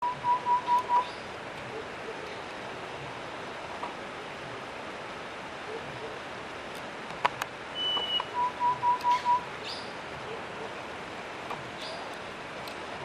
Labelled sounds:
Rufous-and-white Wren (Thryophilus rufalbus)
- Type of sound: song
- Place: Parque Nacional Montecristo, Cantón San Jose Ingenio, Metapan, Santa Ana, El Salvador
- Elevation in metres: 861
- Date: 2013-05-20